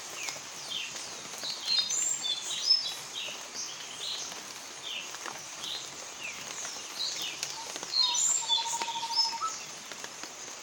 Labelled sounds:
Orange-billed Nightingale-Thrush (Catharus aurantiirostris)
- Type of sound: song